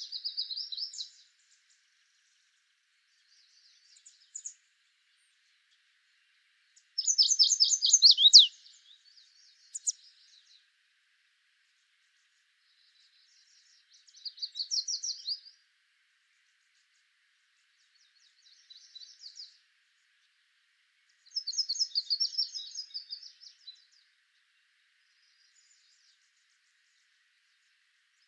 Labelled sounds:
American Yellow Warbler (Setophaga aestiva)